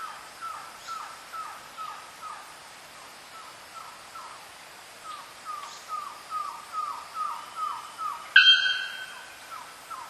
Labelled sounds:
Bare-throated Bellbird (Procnias nudicollis)
- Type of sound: song